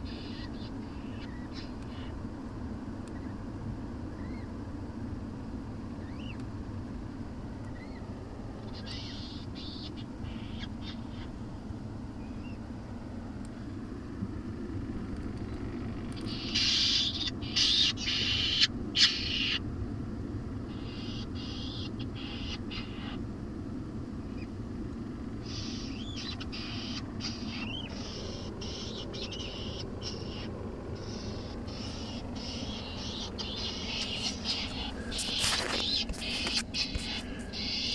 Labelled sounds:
Wedge-rumped Storm Petrel (Hydrobates tethys)